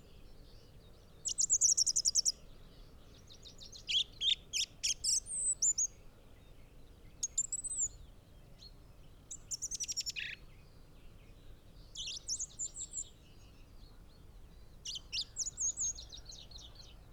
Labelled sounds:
Song Thrush (Turdus philomelos)
- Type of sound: song